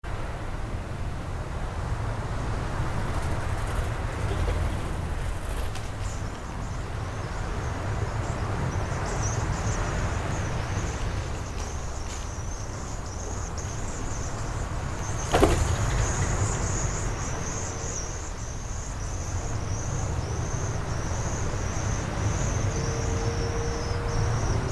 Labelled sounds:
White-rumped Swift (Apus caffer)
- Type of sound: begging call
- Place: zona de playa, algeciras, cádiz, andalucía, Spain
- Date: 2016-07-24